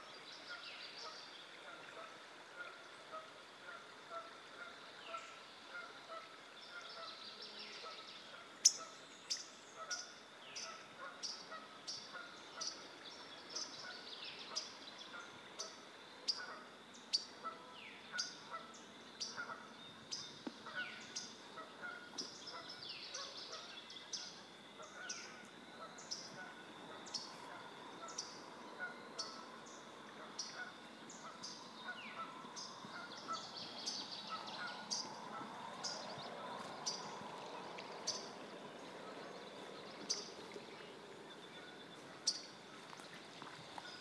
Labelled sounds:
Northern Waterthrush (Parkesia noveboracensis)